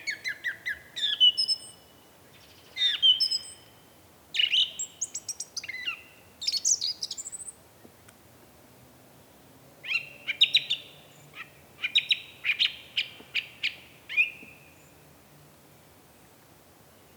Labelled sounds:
Song Thrush (Turdus philomelos)
- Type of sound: song